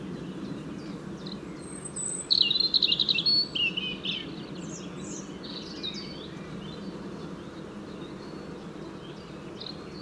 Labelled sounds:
European Robin (Erithacus rubecula)
- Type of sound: song
- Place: Valdrôme, Drôme, Auvergne-Rhône-Alpes, France
- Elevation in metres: 1400
- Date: 2018-06-26 09:00